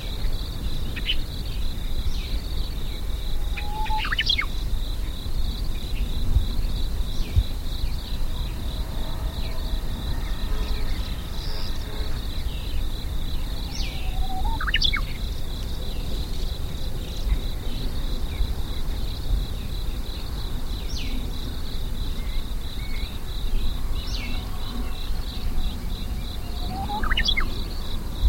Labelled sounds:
Japanese Bush Warbler (Horornis diphone)
- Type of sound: song